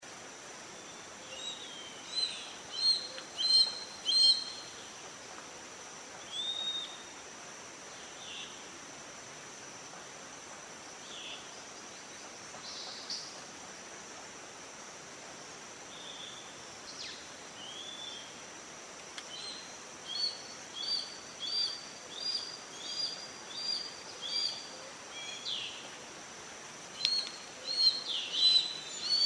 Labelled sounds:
Harris's Hawk (Parabuteo unicinctus)
- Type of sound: song
- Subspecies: harrisi
- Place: Hacienda La Clementina, Los Ríos, Ecuador
- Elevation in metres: 80
- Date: 2011-07-08 10:30